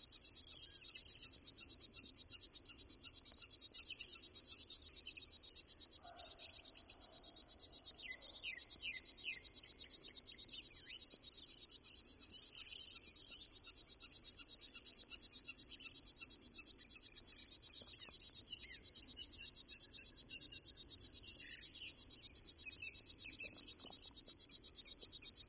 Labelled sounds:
River Warbler (Locustella fluviatilis)
- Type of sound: song